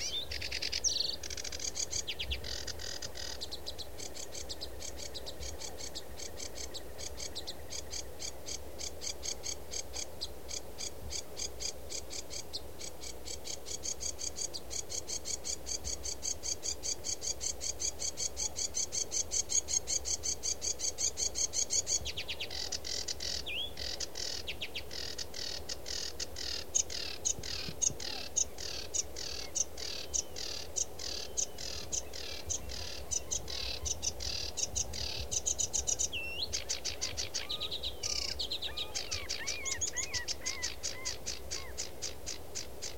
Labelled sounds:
Sedge Warbler (Acrocephalus schoenobaenus)
- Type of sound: song